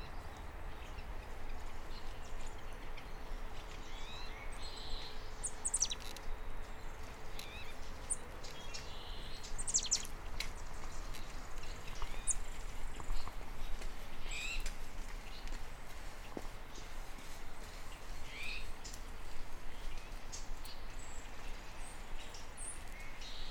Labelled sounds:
Chestnut-backed Chickadee (Poecile rufescens)
- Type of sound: call